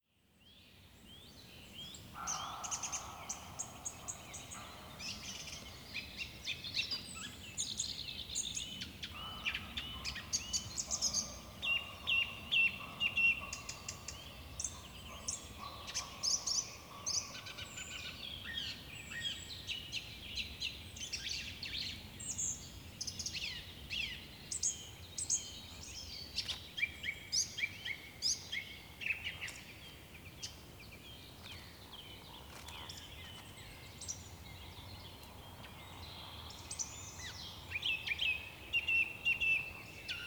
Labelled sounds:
Song Thrush (Turdus philomelos)
- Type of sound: song
- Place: Naturpark Stromberg-Heuchelberg, Baden-Württemberg, Germany
- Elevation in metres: 300
- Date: 2021-05-09 21:41
- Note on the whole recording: Clearing surrounded by mixed forest. Extract of XC660995. Equipment: Sony PCM-D100